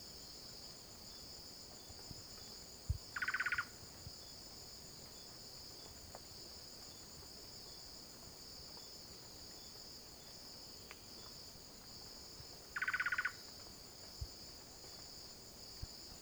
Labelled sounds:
Bay Wren (Cantorchilus nigricapillus)
- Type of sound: song